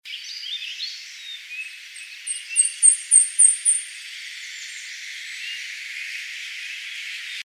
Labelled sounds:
Blackpoll Warbler (Setophaga striata)
- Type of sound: song
- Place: Garret Mountain Reservation, Passaic Co., NJ, United States
- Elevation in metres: 100
- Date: 2012-05-16 11:15
- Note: Natural song from a slow-paced male foraging about 6m up in an ash tree between pond and road